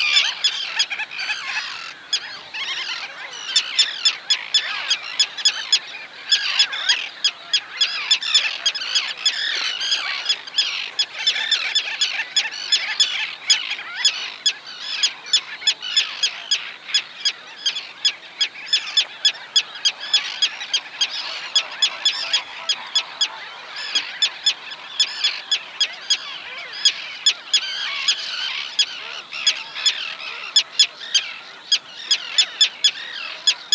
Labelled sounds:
Common Tern (Sterna hirundo)